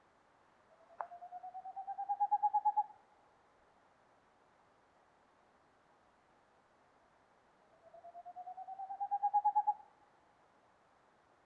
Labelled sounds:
Boreal Owl (Aegolius funereus)
- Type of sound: song
- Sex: male
- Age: adult
- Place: Stolowe Mts. National Park, Kłodzko County, Lower Silesian Voivodeship, Poland
- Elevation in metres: 700
- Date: 2020-05-03 22:30